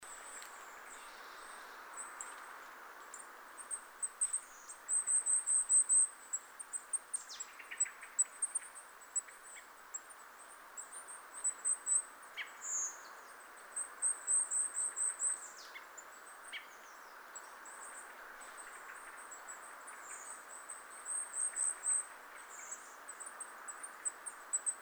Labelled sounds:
Goldcrest (Regulus regulus)
- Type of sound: call
- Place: Northaw, Herts, United Kingdom
- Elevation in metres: 120
- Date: 2016-12-14 09:45